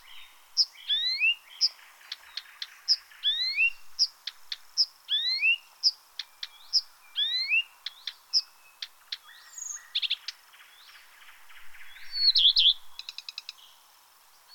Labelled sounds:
Blyth's Reed Warbler (Acrocephalus dumetorum)